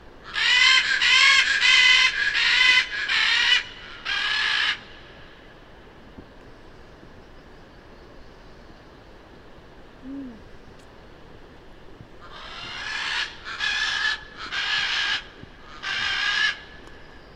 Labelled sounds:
Military Macaw (Ara militaris)
- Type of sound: flight call
- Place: canyon del sabino Santa María Tecomavaca, Santa María Tecomavaca, Oaxaca, Mexico
- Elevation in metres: 650
- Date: 2017-07-04 08:30
- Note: wildtronics mono amplified DR05 normalized -3db